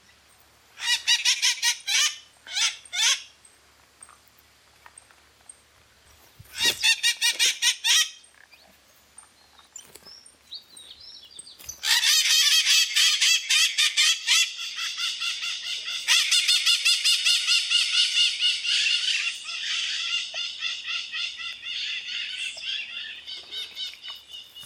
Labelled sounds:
White-eyed Parakeet (Psittacara leucophthalmus)
- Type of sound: alarm call, song
- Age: adult
- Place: Taquaral de Goiás, Taquaral de Goiás, Goiás, Brazil
- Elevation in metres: 750
- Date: 2022-01-27 10:03